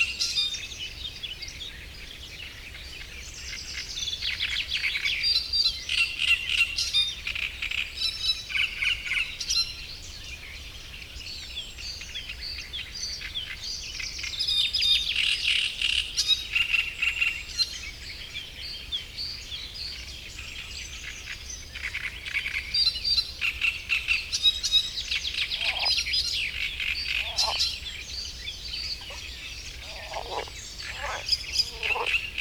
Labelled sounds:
Great Reed Warbler (Acrocephalus arundinaceus)
- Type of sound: song